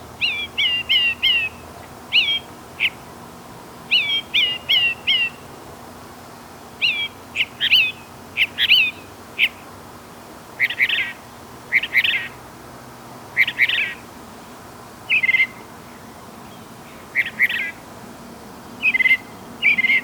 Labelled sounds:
Northern Mockingbird (Mimus polyglottos)
- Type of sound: song